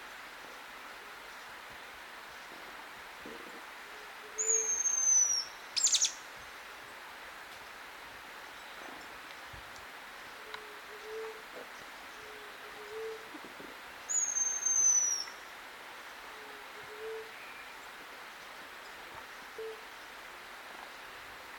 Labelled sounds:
Maroon-belted Chat-Tyrant (Ochthoeca thoracica)